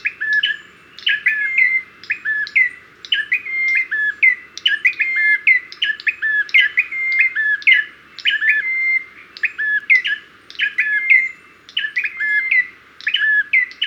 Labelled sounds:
Rufous-tailed Tailorbird (Orthotomus sericeus)
- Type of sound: song